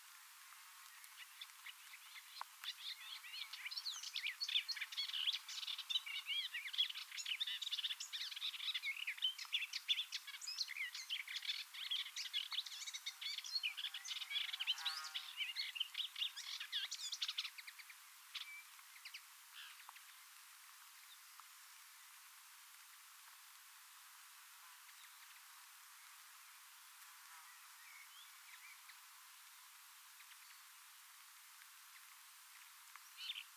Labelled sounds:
Melodious Warbler (Hippolais polyglotta)
- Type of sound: song